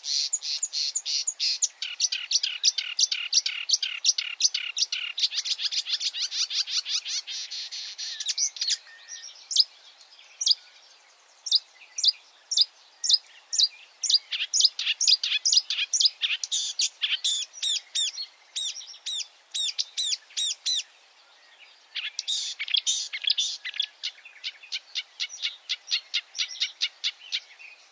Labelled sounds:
Marsh Warbler (Acrocephalus palustris)
- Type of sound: song